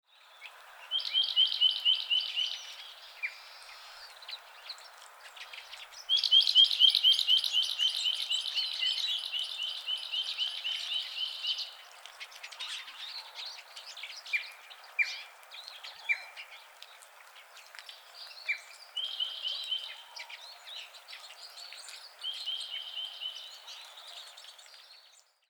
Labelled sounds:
Red Crossbill (Loxia curvirostra)
- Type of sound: call, flight song
- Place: Ciegielnia Lewicka, Mława County, Masovian Voivodeship, Poland
- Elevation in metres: 160
- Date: 2014-02-05 12:30
- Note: Adult male. In the recording excitement call type C. Habitat: coniferous forest - larch and pine. Fragment of the recording XC332105